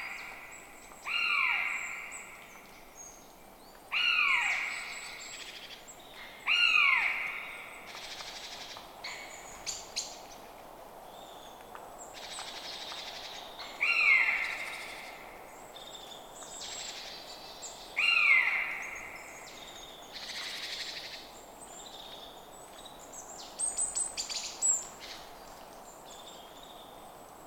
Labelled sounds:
Common Buzzard (Buteo buteo)